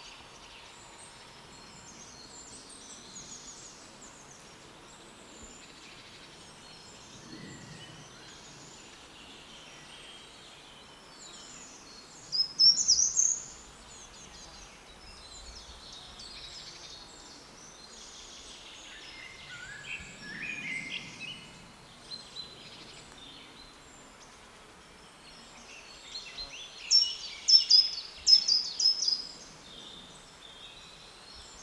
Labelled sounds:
Short-toed Treecreeper (Certhia brachydactyla)